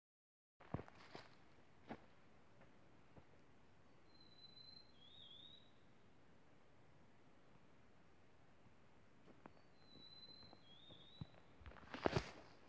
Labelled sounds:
Buff-breasted Mountain Tanager (Dubusia taeniata)
- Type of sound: song
- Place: Cesar, Manaure, Serranía del Perijá, arriba de El Cinco, Colombia
- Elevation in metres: 2400
- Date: 2017-01-20 16:30